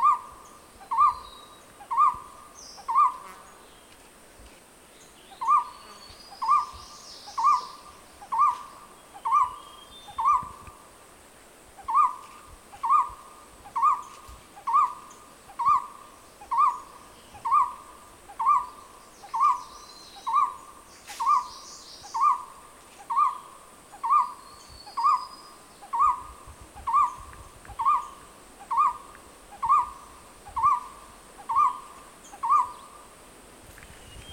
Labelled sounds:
Golden-throated Barbet (Psilopogon franklinii)
- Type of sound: song